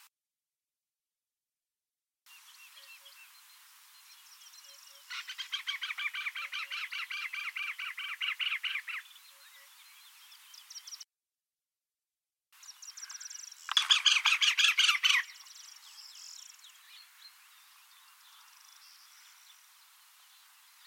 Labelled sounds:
Great Spotted Cuckoo (Clamator glandarius)
- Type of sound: flight call